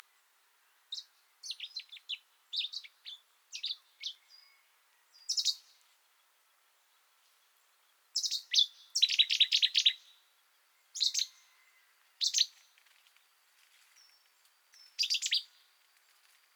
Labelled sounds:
Cetti's Warbler (Cettia cetti)
- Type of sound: song
- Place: Réserve Naturelle Nationale du Marais d'Orx (near Labenne), Landes, Nouvelle-Aquitaine, France
- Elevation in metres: 0
- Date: 2022-08-10 06:30